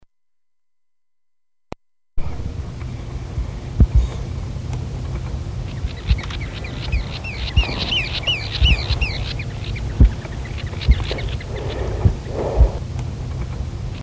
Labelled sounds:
Diademed Sandpiper-Plover (Phegornis mitchellii)
- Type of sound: call
- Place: Marcopomacocha, Peru
- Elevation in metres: 4500
- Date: 2007-06-22 08:30
- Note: Two parents with two young